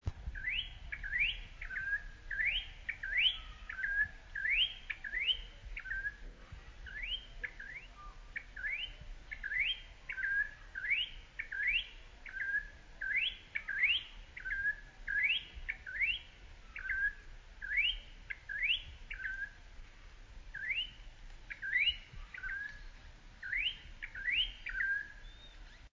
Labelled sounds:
Campo Troupial (Icterus jamacaii)
- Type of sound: song
- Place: Fazenda Baixo da Lasca, Francisco Sá, Minas Gerais, Brazil
- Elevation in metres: 650
- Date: 2001-07-13 10:00
- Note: Song of one oriole, sex unknown. According to local people female song is richer than male song, and this is one the best songs I heard there